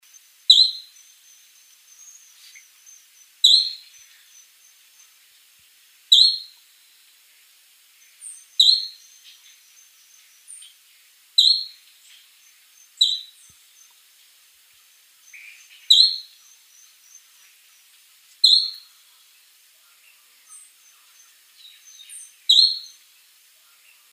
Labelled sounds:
Painted Manakin (Machaeropterus eckelberryi)
- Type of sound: call?
- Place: Quebrada Mishquiyacu, Moyobamba, Peru
- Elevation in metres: 1600
- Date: 2010-12-25